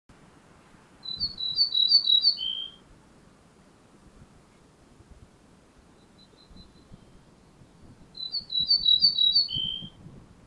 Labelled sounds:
Ortolan Bunting (Emberiza hortulana)
- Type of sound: song
- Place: Oder-Spree (near Bad Saarow), Brandenburg, Germany
- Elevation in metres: 70
- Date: 2018-05-04 10:14